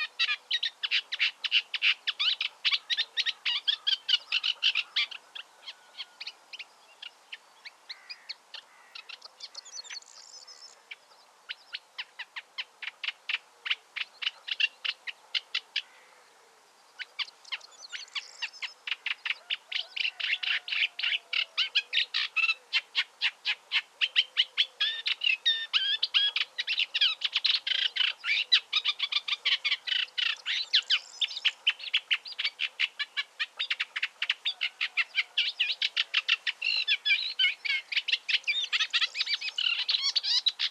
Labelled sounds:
Eurasian Reed Warbler (Acrocephalus scirpaceus)
- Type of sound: song